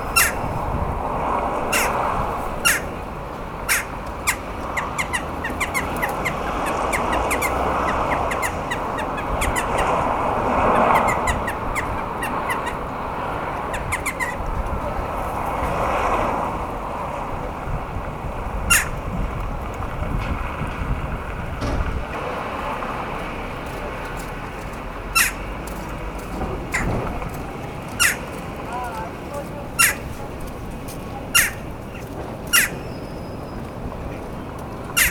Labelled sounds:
Western Jackdaw (Coloeus monedula)
- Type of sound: song